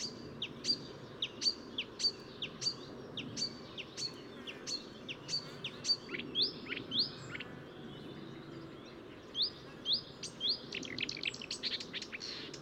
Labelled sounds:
Marsh Warbler (Acrocephalus palustris)
- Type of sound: song